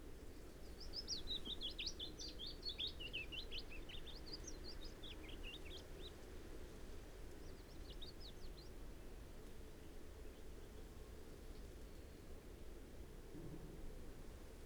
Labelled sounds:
Willow Warbler (Phylloscopus trochilus)
- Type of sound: song, bill snap
- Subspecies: trochilus
- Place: Ryedale District (near West Lutton), North Yorkshire, England, United Kingdom
- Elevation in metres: 100
- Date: 2021-08-16 07:44